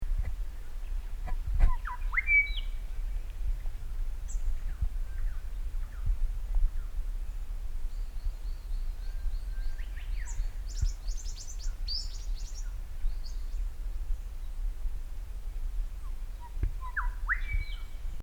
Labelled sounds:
Grey Shrikethrush (Colluricincla harmonica)
- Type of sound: song
- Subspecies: harmonica
- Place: Mogo Creek, Yengo National Park, New South Wales, Australia
- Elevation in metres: 240